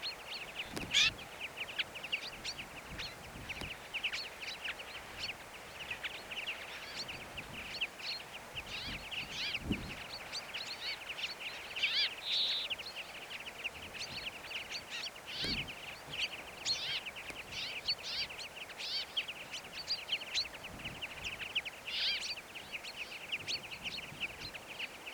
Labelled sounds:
Brambling (Fringilla montifringilla)
- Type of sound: flight call, song
- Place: Armorique Natural Regional Park (near Ouessant), Finistère, Bretagne, France
- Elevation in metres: 30
- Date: 2021-11-11 08:00